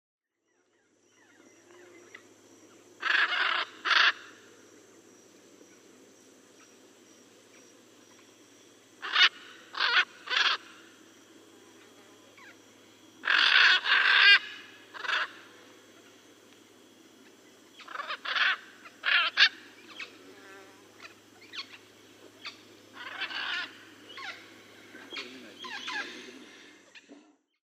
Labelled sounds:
Blue-and-yellow Macaw (Ara ararauna)
- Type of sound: call
- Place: Sabanitas, Inirida, Guainia, Colombia
- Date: 2021-11-22 17:00
- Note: Call of a pair in flight